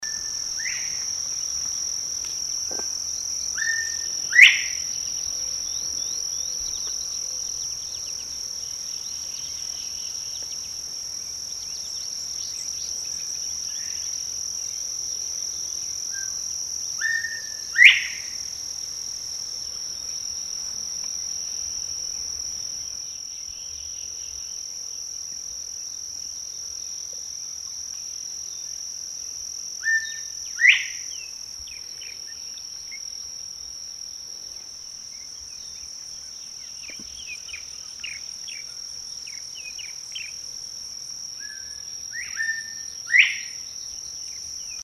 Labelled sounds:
Northern Bobwhite (Colinus virginianus)
- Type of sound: song
- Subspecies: virginianus
- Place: Sapp Rd. Greene County, Tennessee, United States
- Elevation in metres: 300
- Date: 2012-06-17
- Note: Several birds here along the road